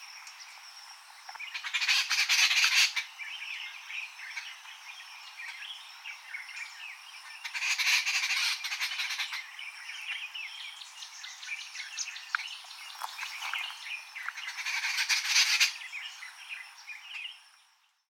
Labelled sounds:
Hinde's Babbler (Turdoides hindei)
- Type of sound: call
- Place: Del Monte Estate (south), Thika, Kenya
- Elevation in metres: 1400
- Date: 2016-11-05 13:40